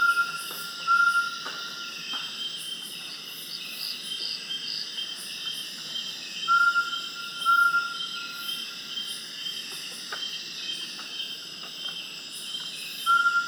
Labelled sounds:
Mountain Scops Owl (Otus spilocephalus)
- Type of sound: song